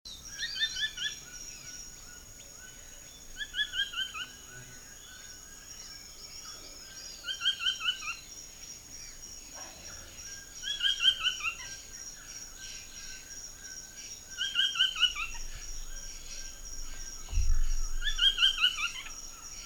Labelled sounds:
Buff-throated Foliage-gleaner (Automolus ochrolaemus)